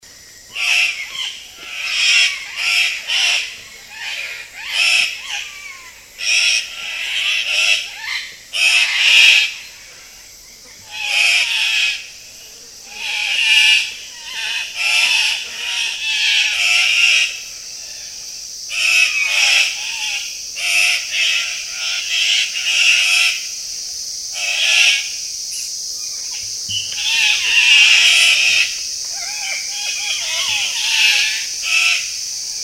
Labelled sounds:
Purple-bellied Lory (Lorius hypoinochrous)
- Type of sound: call
- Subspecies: devittatus
- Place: Mt. Garbuna, West New Britain Province, Papua New Guinea
- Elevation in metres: 280
- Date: 2007-07-06 15:40